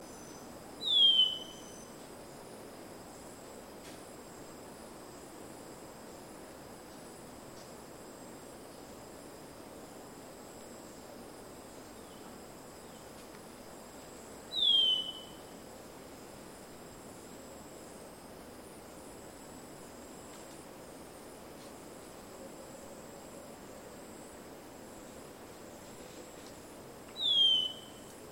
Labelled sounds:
White-tailed Ant Thrush (Neocossyphus poensis)
- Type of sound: song
- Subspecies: poensis
- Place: Parc National du Banco, Ivory Coast
- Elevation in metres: 30
- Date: 2016-04-26 14:00